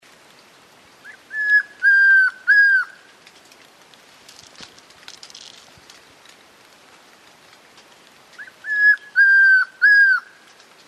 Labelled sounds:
Chestnut-crowned Antpitta (Grallaria ruficapilla)
- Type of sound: song
- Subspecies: connectens
- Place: Carretera El Cisne - Ambocas, Loja, Ecuador
- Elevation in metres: 1700
- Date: 2010-12-26 10:00